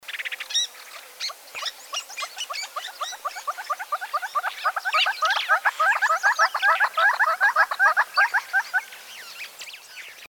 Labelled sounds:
Northern Red-billed Hornbill (Tockus erythrorhynchus)
- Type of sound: song
- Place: Buffalo Springs NP, Kenya
- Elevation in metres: 900
- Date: 2018-11-16 08:20